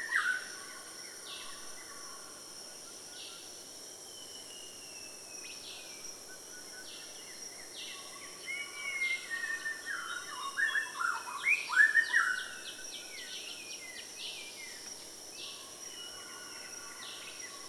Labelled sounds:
White-crowned Shama (Copsychus stricklandii)
- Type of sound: song